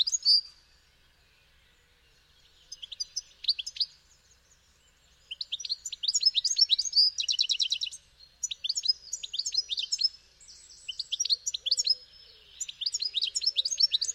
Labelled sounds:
European Goldfinch (Carduelis carduelis)
- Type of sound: call